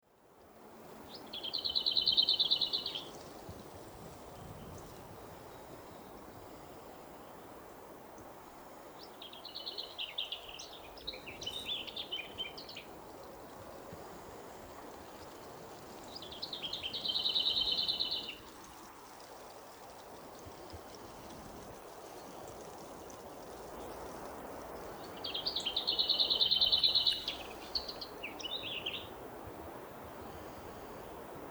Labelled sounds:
Lesser Whitethroat (Curruca curruca)
- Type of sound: song
- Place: Helgøya, Ringsaker, Hedmark, Norway
- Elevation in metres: 280
- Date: 2017-06-20 12:15
- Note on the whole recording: Recorded on a windy day